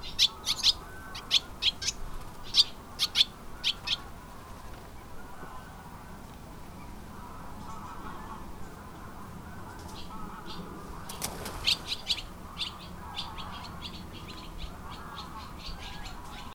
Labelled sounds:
Barn Swallow (Hirundo rustica)